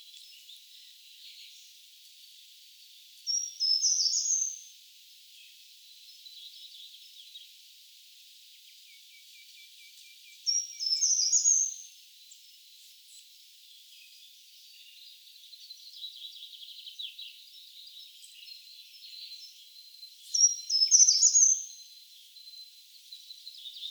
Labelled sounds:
Short-toed Treecreeper (Certhia brachydactyla)
- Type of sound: song
- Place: S. Carlo, Principina, Grosseto, Italy
- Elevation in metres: 0
- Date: 2016-04-23 10:00